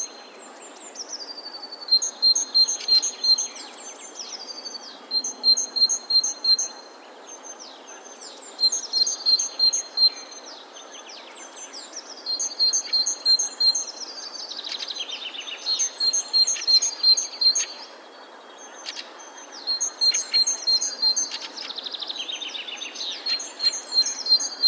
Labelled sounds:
Great Tit (Parus major)
- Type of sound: song